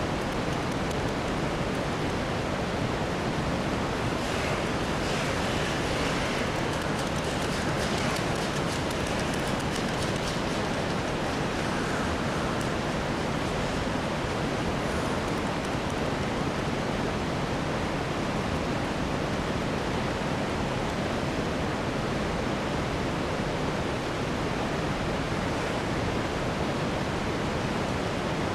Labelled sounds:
Oilbird (Steatornis caripensis)